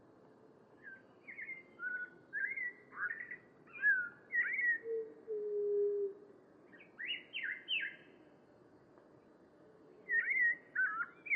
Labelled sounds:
White-tipped Dove (Leptotila verreauxi)
- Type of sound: song